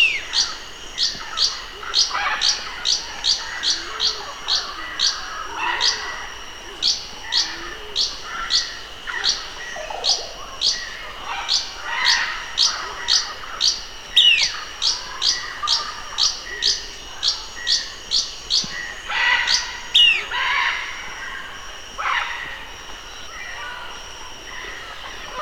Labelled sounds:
Rufous-bellied Antwren (Isleria guttata)
- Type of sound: call